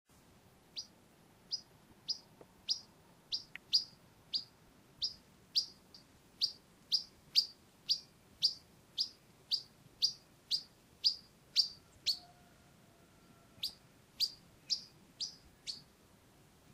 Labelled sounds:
European Pied Flycatcher (Ficedula hypoleuca)
- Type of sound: call
- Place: Oder-Spree (near Tauche), Brandenburg, Germany
- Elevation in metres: 60
- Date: 2018-08-25 05:48